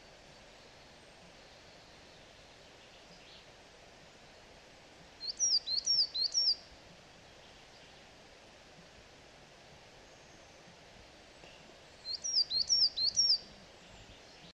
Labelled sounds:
Coal Tit (Periparus ater)
- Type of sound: song